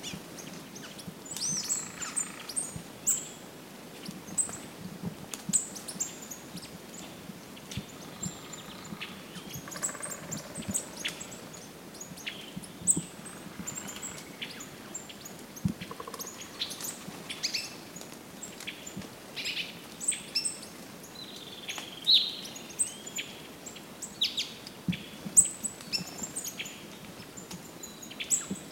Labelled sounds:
Thick-billed Euphonia (Euphonia laniirostris)